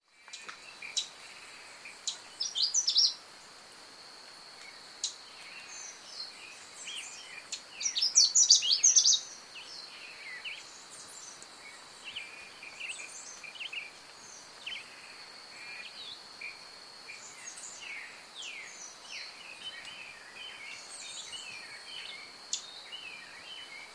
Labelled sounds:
Canada Warbler (Cardellina canadensis)
- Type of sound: call, song
- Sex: male
- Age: adult
- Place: Memorias del Bosque, Alejandría, Antioquia, Colombia
- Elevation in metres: 1700
- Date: 2020-04-14 07:10
- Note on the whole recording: Male bird that displaced the female bird holding 'territory' in the same patch in forest